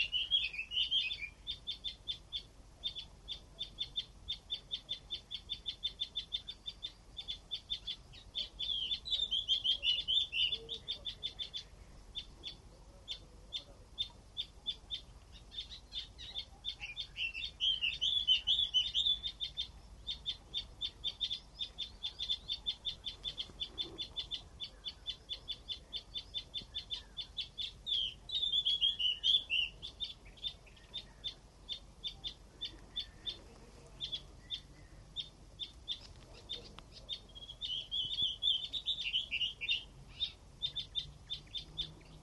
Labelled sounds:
Spiny Babbler (Turdoides nipalensis)
- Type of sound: song